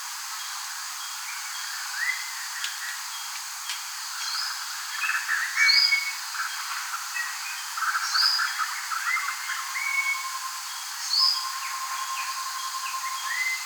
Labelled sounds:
Tanzanian Illadopsis (Illadopsis distans)
- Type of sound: song